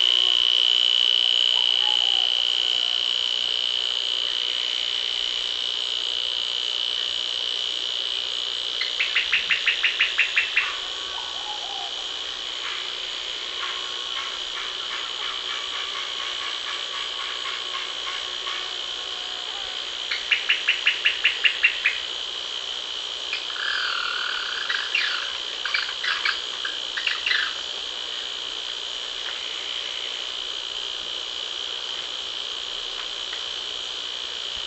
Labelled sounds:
White-cheeked Tody-Flycatcher (Poecilotriccus albifacies)
- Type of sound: call, song
- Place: Villa Carmen Research Station, Peru
- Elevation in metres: 500
- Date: 2018-05-25 15:45
- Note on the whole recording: Two sound types in this recording